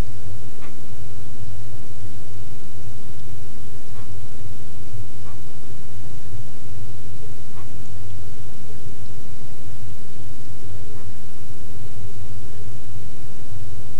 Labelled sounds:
Western Cattle Egret (Bubulcus ibis)
- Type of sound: nocturnal flight call